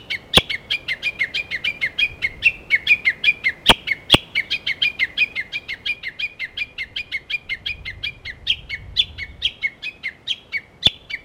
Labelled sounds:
Japanese Bush Warbler (Horornis diphone)
- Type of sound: song